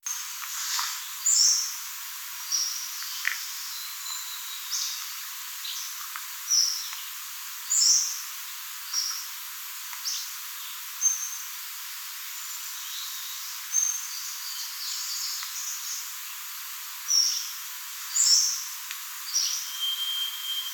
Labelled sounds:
Hammond's Flycatcher (Empidonax hammondii)
- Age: adult
- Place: China Creek Road, Sitkum, Coos County, Oregon, United States
- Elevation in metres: 440
- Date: 2021-05-29 10:56